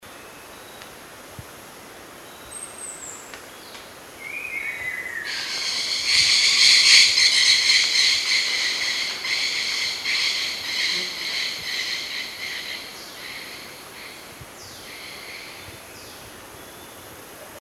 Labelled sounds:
Maroon-tailed Parakeet (Pyrrhura melanura)
- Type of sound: call
- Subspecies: souancei
- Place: Napo: Napo Galeras, Ecuador
- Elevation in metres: 1175
- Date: 2005-04-05 16:20